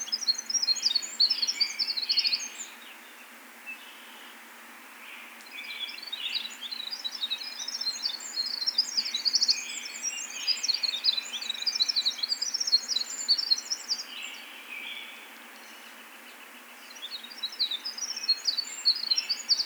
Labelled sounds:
Winter Wren (Troglodytes hiemalis)
- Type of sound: song